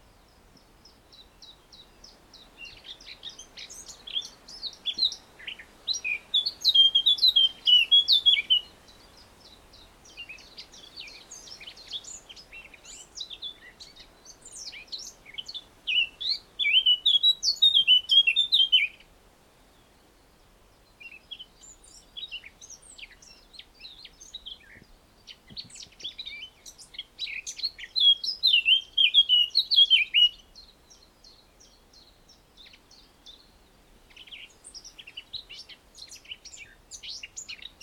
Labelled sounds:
Eurasian Blackcap (Sylvia atricapilla)
- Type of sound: song